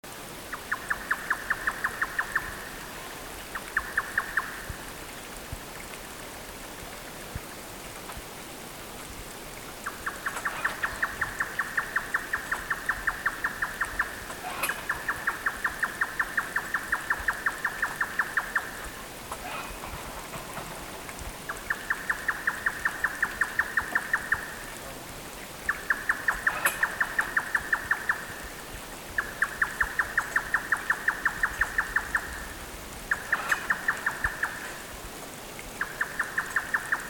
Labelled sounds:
Grey Nightjar (Caprimulgus jotaka)
- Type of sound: song
- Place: Eaglenest WLS - Lama Camp, India
- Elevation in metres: 2300
- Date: 2017-03-01 17:30